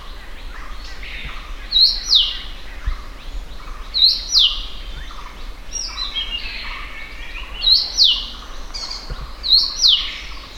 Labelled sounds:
Buff-breasted Babbler (Pellorneum tickelli)